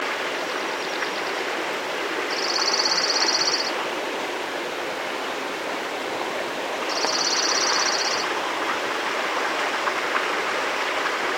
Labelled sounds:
Dark-eyed Junco (Junco hyemalis)
- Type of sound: song
- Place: Buckhorn Campground, San Gabriel Mountains, Los Angeles County, California, United States
- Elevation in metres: 2000
- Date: 2015-02-15 12:30
- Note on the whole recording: Two songs from two oregon dark-eyed juncos. The birds were feeding on the ground. Same birds as in XC213755. The sounds in this file are from the same recording as XC213755 but were recorded earlier. In between I dictated notes that I cropped out. Noise from a nearby creek is also audible. Equipment: Olympus LS-10s, Sennheiser ME62 microphone, and a Telinga 22 inch dish. Modifications to the file: cropped